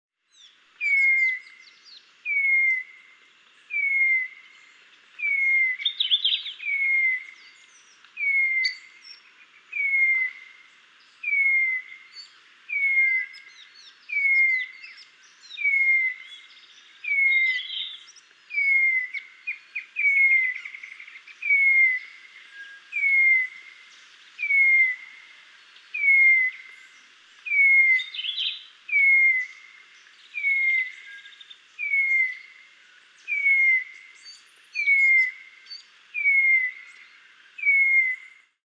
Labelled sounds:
Slaty-capped Shrike-Vireo (Vireolanius leucotis)